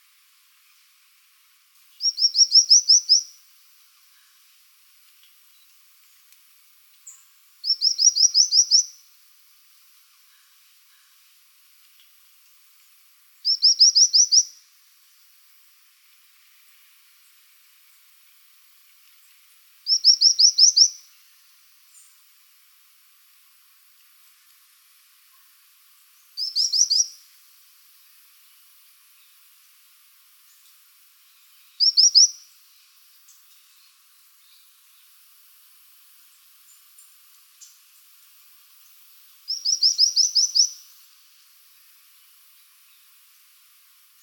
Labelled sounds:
Creamy-bellied Gnatcatcher (Polioptila lactea)
- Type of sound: song